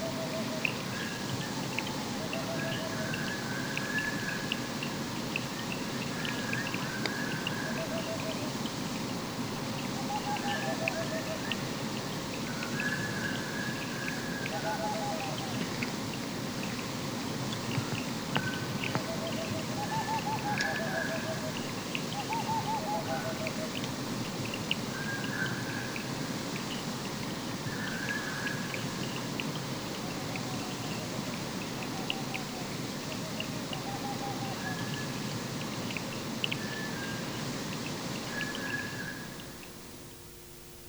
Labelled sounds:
White-throated Screech Owl (Megascops albogularis)